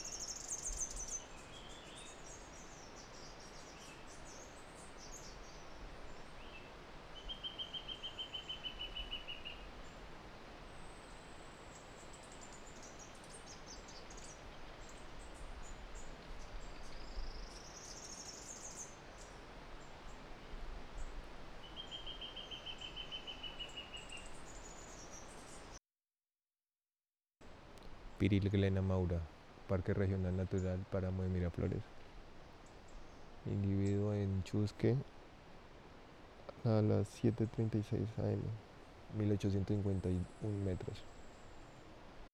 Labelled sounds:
Western Fire-eye (Pyriglena maura)
- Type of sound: song